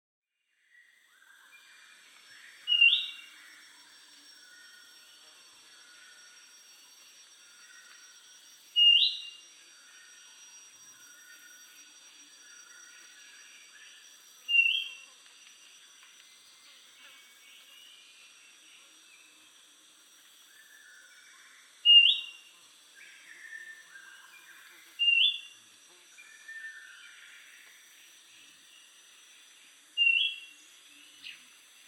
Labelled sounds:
Ferruginous Babbler (Pellorneum bicolor)
- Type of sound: song
- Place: Yong trail. Taman Negara, Pahang, Malaysia
- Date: 2014-06-02 12:00